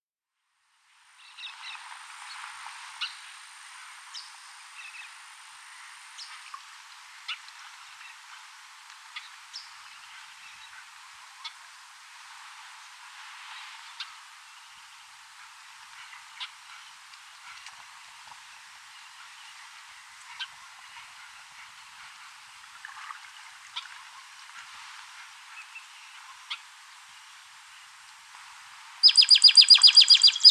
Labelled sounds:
Pale-eyed Blackbird (Agelasticus xanthophthalmus)
- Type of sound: call
- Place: Cocha Camungo, Madre de Dios, Peru
- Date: 2009-07-25 11:00
- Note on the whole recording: ID certainty 100%. (Archiv. tape 544 side A track 125 seq. A)